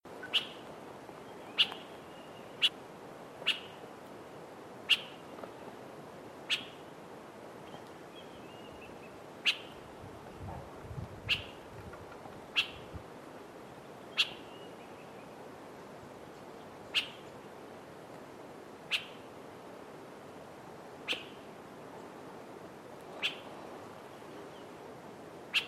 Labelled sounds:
Southern Tchagra (Tchagra tchagra)
- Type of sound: alarm call
- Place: Aberdeen Plain, Western District, Eastern Cape, South Africa
- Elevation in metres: 850
- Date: 2017-09-14 11:00
- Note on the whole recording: Bird seen and heard calling from Acacia thicket in the Karoo